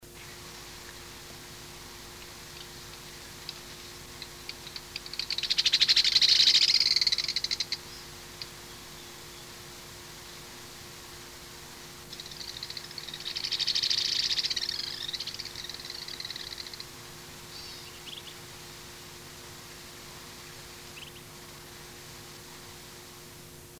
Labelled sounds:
Necklaced Spinetail (Synallaxis stictothorax)
- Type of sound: call
- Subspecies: maculata
- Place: Piura: Naupés, Peru
- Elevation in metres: 250
- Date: 1983-08-29